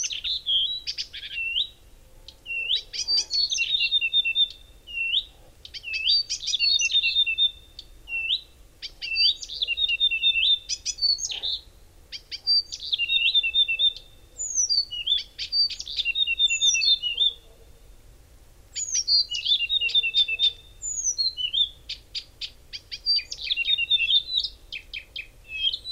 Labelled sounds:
Blyth's Reed Warbler (Acrocephalus dumetorum)